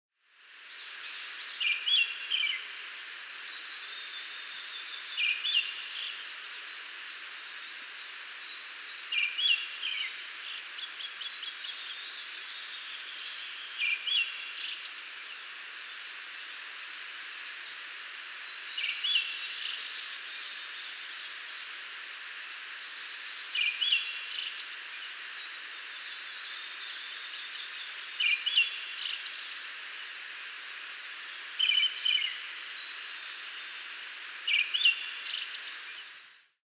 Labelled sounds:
Brown-headed Thrush (Turdus chrysolaus)
- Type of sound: song
- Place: Oketo Lake forest, Hokkaido, Japan
- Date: 2015-06-02 4:30